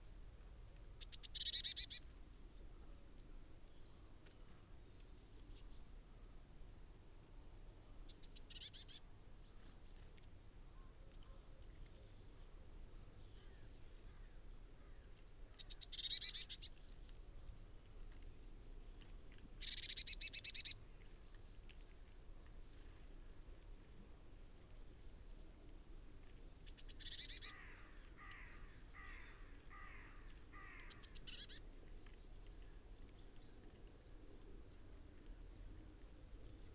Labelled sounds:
Eurasian Blue Tit (Cyanistes caeruleus)
- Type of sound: call